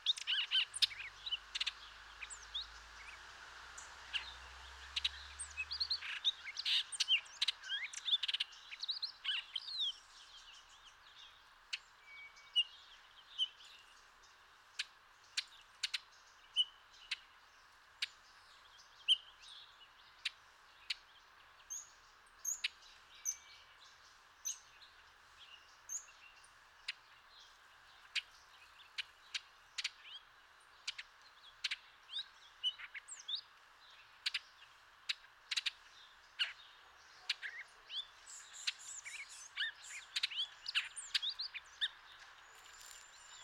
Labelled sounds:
Hooded Oriole (Icterus cucullatus)
- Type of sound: subsong